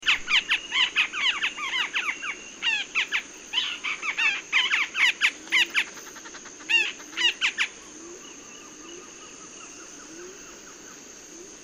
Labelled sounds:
Biak Paradise Kingfisher (Tanysiptera riedelii)
- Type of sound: call
- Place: Biak Island, Papua, Indonesia
- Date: 2009-08-08